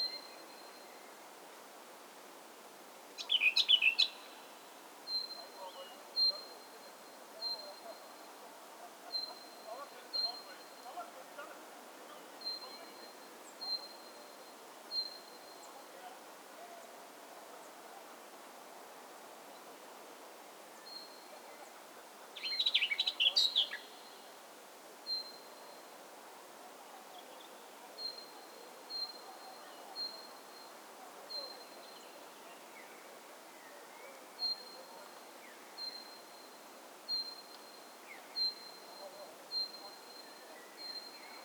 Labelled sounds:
Hume's Whitethroat (Curruca althaea)
- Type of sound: song